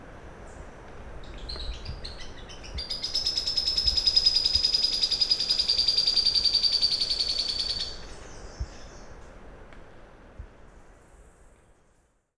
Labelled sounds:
Buff-fronted Foliage-gleaner (Dendroma rufa)
- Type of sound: song
- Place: Pichincha: ridge between Río Mindo and Río Nambillo, 3 km SE Mindo, Ecuador
- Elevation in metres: 1600
- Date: 2022-02-03 09:00